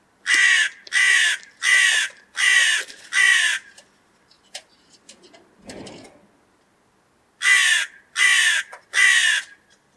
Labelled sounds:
Hooded Crow (Corvus cornix)
- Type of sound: call
- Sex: female, uncertain
- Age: adult
- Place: Berlin-Kreuzberg, Germany
- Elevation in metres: 40
- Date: 2022-08-08 08:25
- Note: Female Hooded crow (Corvus cornix) calls. Urban enviroment with maple, poplar, basswood and plane trees, and also some bushes and lawns. Feeding place covered with gravel. 21°C, light wind ne, clear sky with a few clouds. WS853. Gain: 7 dB; NR: -9 dB; LPF: No; HPF: No. Bird ID verified by automatic wildlife camera